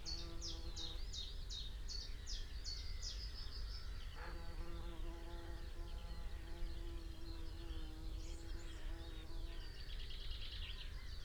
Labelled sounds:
Carrion Crow (Corvus corone)